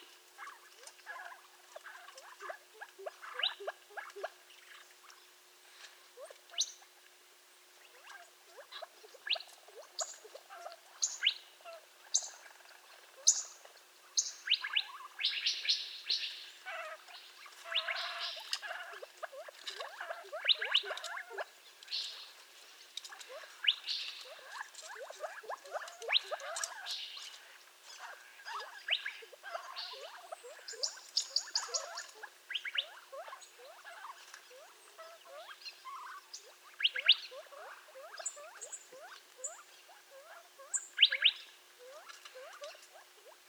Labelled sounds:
Curve-billed Thrasher (Toxostoma curvirostre)
- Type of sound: dawn calling